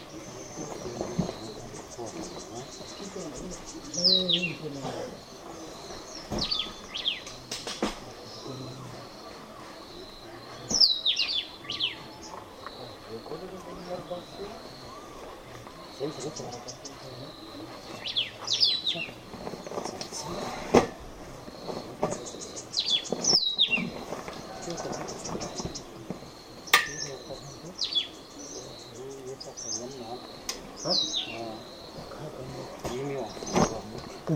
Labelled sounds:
Madagascar Wagtail (Motacilla flaviventris)
- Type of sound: call